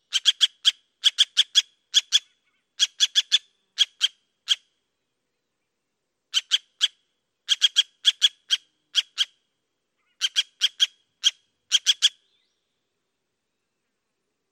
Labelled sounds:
White-tailed Jay (Cyanocorax mystacalis)
- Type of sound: call